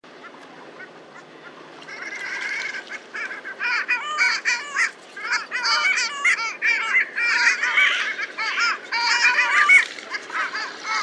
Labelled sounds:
Long-tailed Duck (Clangula hyemalis)
- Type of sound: flight call, song
- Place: Zatoka Gdańska, Poland
- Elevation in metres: 0
- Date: 2014-11-10 14:20
- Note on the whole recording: about 11 males to female in the flight